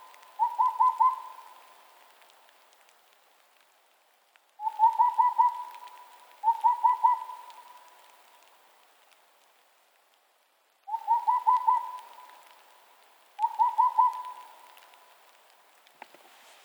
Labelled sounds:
Boreal Owl (Aegolius funereus)
- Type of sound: song